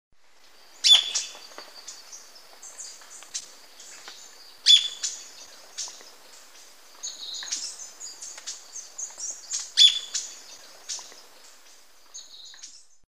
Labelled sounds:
Zeledon's Antbird (Percnostola zeledoni)
- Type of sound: call
- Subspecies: macrorhyncha
- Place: El Oro: upper Buenaventura reserve, Ecuador
- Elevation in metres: 950